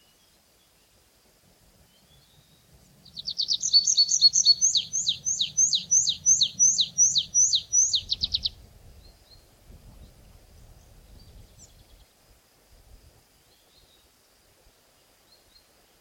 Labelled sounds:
Semicollared Flycatcher (Ficedula semitorquata)
- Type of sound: song